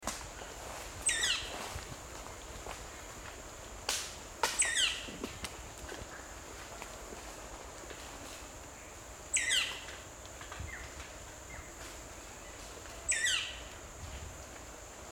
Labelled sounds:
Metallic Starling (Aplonis metallica)
- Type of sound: call
- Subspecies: metallica
- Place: Vanapa River area, Central Province, Papua New Guinea
- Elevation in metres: 30
- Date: 1996-08-02 10:15